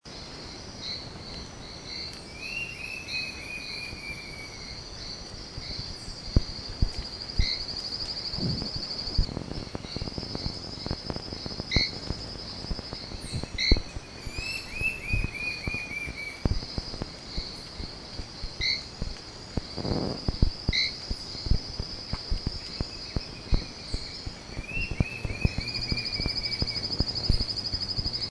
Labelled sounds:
Curve-billed Scythebill (Campylorhamphus procurvoides)
- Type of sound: song
- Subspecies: multostriatus
- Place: Serra dos Carajás, PA, Brazil
- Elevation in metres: 100
- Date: 2008-12-04 06:30